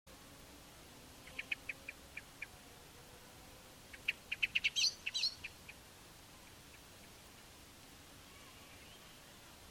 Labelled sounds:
Common Blackbird (Turdus merula)
- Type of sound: call
- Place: universidad pablo olavide, sevilla, andalucía, Spain
- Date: 2015-11-29